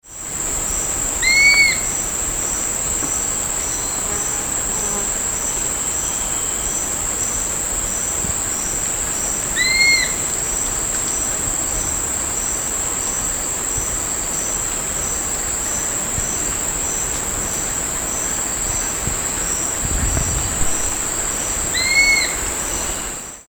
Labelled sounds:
Dusky-capped Flycatcher (Myiarchus tuberculifer)
- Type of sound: call?
- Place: Muyuna Lodge, Loreto, Peru
- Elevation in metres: 95
- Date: 2011-08-04 11:20
- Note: 2 m. off ground in light gap in varzea forest. Same individual of previous cut